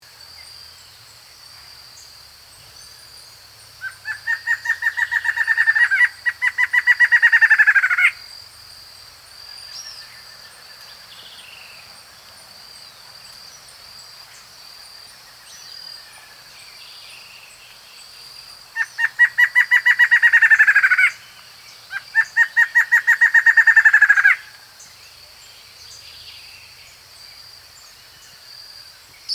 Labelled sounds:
Chestnut-backed Antshrike (Thamnophilus palliatus)
- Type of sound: song
- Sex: female, male
- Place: Reserva Ecológica de Guapi Açu (REGUA), RJ, Brazil
- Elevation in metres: 30
- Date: 2017-08-24 08:00